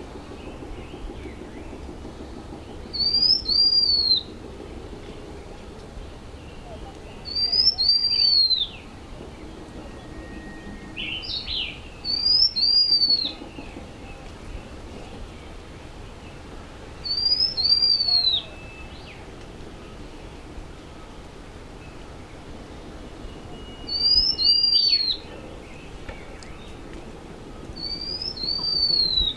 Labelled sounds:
Blue-winged Minla (Actinodura cyanouroptera)
- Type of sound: song